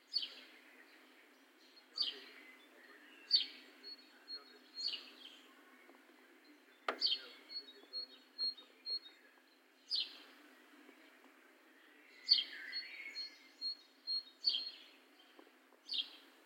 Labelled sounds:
House Sparrow (Passer domesticus)
- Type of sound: call